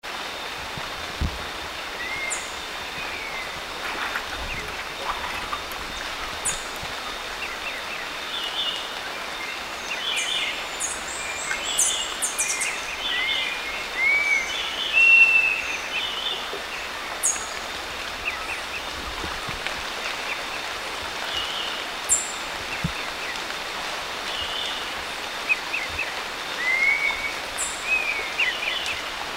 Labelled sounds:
Rufous Mourner (Rhytipterna holerythra)
- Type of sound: song
- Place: Las Heliconias Lodge, Volcan Tenorio, Alajuela, Costa Rica
- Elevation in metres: 550
- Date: 2014-01-12 07:00